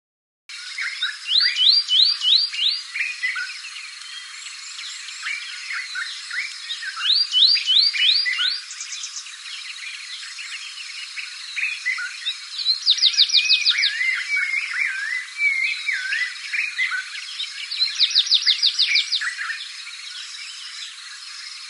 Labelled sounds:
Cabanis's Bunting (Emberiza cabanisi)
- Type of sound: song
- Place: Bugungu Airstrip, Murchinson Falls National Park, Uganda
- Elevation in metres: 800
- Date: 2011-07-09 6:53
- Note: Ok. Now I am seriously confused by Cabanis's and Golden-breasted bunting songs. Listening to the Birds of Affrica Recordings I fiind a great degree of overlap. I might have seen both of these, as well as Brown-backed Bunting at the same locality near Bugungu airstrip. Did not pick up on that problem until arriving back in the office